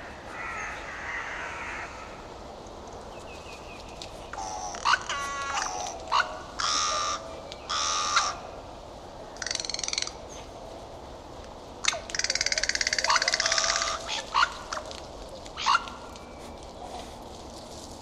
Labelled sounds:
Carrion Crow (Corvus corone)
- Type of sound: call